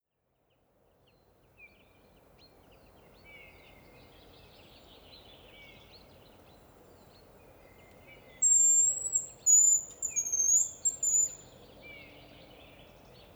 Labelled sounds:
Hazel Grouse (Tetrastes bonasia)
- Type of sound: song
- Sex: male
- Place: Överrödå, Umeå, Västerbottens län, Sweden
- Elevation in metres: 280
- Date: 2018-04-17 19:30